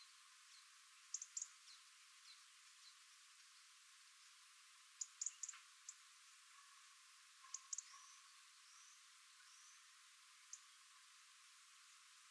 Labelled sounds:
European Robin (Erithacus rubecula)
- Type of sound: call